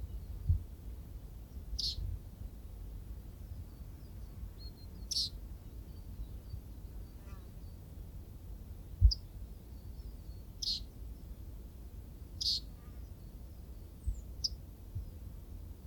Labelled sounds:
Yellowhammer (Emberiza citrinella)
- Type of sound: call